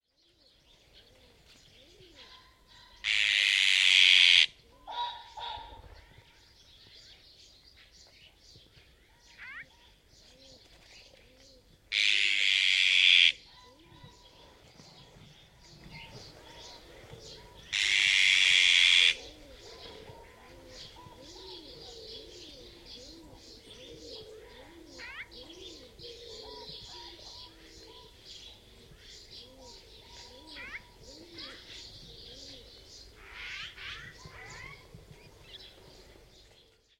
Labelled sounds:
Azure-winged Magpie (Cyanopica cyanus)
- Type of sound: call
- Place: Muraviovka Park, Russian Federation
- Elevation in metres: 120
- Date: 2016-05-03 06:10